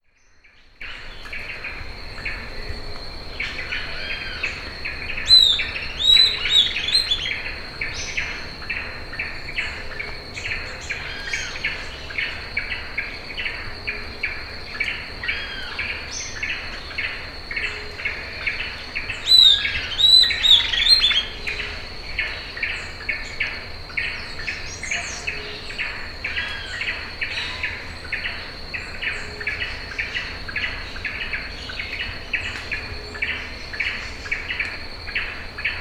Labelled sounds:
Southern Antpipit (Corythopis delalandi)
- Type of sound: call, song
- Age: adult
- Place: ARIE Pedra Branca, Tremembé, São Paulo, Brazil
- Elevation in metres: 650
- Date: 2020-01-27 08:00